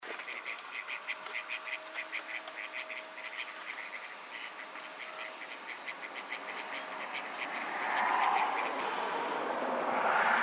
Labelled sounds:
Hawaiian Duck (Anas wyvilliana)
- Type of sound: call
- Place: Kahuku, Honolulu County, Hawaii, United States
- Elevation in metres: 0
- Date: 2015-04-02 15:30
- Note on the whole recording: Interaction vocalizations from a male that had some Mallard characters (greenish bill, paler cheek and a hint of green iridescence on the supercilium; same as in XC234981), and two females; a whistle display at 0:10; and squeaks from a female leading a duckling at 0:36. In roadside shrimp ponds (hence the traffic noise)